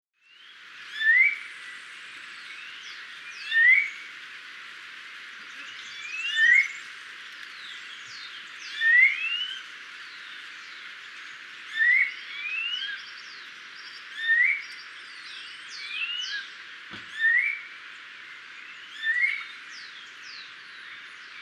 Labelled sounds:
Clay-colored Thrush (Turdus grayi)
- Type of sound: call
- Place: area around Kiri lodge near Tapantí NP, Cartago, Costa Rica
- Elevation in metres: 1200
- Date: 2010-03-16 11:10